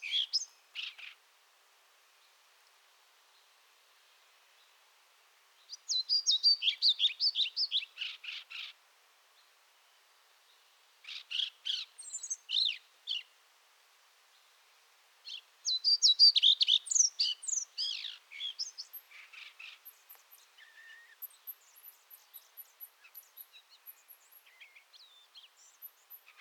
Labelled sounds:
European Pied Flycatcher (Ficedula hypoleuca)
- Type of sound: song